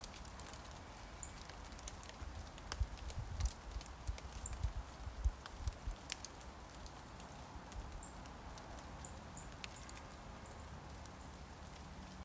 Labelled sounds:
Yellow-throated Bunting (Emberiza elegans)
- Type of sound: call
- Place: Denggao Yunshan Forest Park, Guiyang, Guizhou, China
- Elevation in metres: 1100
- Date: 2022-03-31 11:59